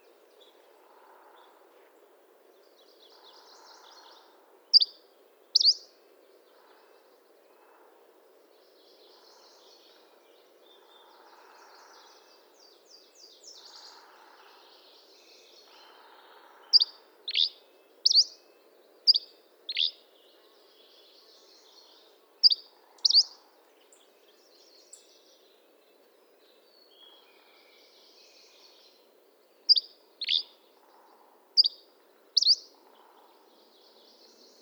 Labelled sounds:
American Dusky Flycatcher (Empidonax oberholseri)
- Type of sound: song